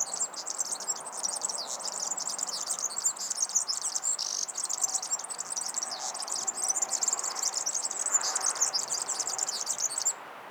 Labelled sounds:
European Serin (Serinus serinus)
- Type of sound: song